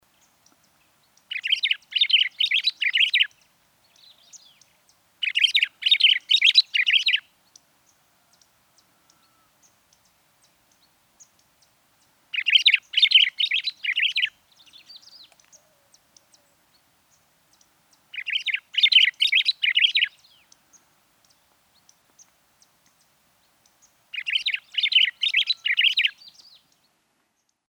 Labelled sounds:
Black-throated Saltator (Saltatricula atricollis)
- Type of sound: song
- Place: Guiné, Bahia, Brazil
- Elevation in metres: 1000
- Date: 2002-07-20 06:24
- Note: Grassland with scattered bushes. Single bird on top of tree